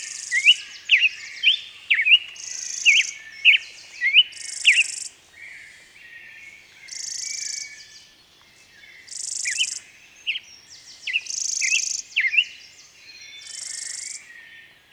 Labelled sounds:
Hepatic Tanager (Piranga hepatica)
- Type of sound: song